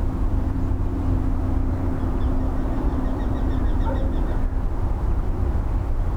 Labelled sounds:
Eurasian Hobby (Falco subbuteo)
- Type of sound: call
- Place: Chaudfontaine, Liège, Wallonie, Belgium
- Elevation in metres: 100
- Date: 2023-10-01 09:00